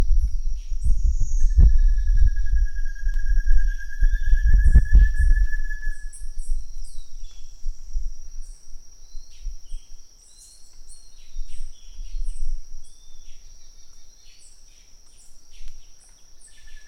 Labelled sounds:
Black-headed Antthrush (Formicarius nigricapillus)
- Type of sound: song
- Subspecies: destructus
- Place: Rancho Tangare San Miguel de los Bancos (near Escalera), Cantón San Miguel de Los Bancos, Pichincha, Ecuador
- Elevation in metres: 750
- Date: 2023-02-08 07:30